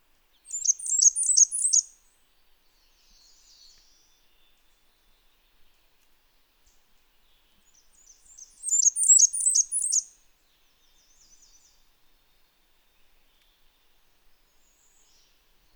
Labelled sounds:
Blackburnian Warbler (Setophaga fusca)
- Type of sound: song